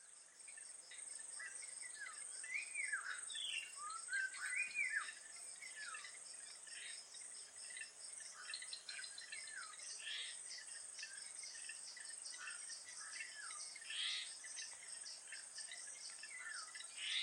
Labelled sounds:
Rufous-tailed Palm Thrush (Cichladusa ruficauda)
- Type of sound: call, song
- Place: Nsele, Kinshasa, Congo (Democratic Republic)
- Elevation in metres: 280
- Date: 2016-05-28 18:00
- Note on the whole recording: Single birds singing and calling at dusk. Numerous frogs in background. Background kingfisher not seen, but assumed to be this species